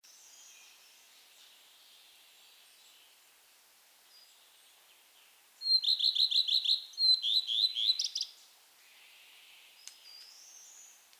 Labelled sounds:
Common Redstart (Phoenicurus phoenicurus)
- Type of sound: song
- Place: Berlin, Spandau Forest, Germany
- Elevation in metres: 30
- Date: 2020-06-08 10:11